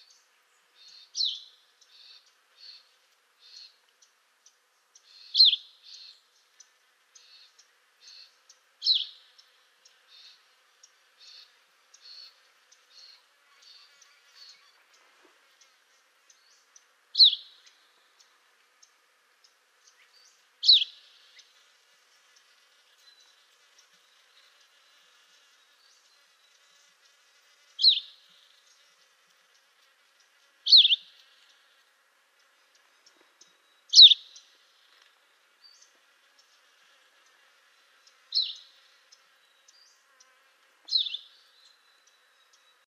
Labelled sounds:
Painted Whitestart (Myioborus pictus)
- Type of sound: call